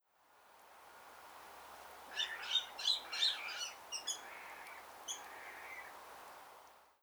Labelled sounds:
Water Rail (Rallus aquaticus)
- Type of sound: call
- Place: Peetrimõisa, Viljandi Parish, Viljandi maakond, Estonia
- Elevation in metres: 40
- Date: 2020-12-31 09:00
- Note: Two birds squealing. NR HPF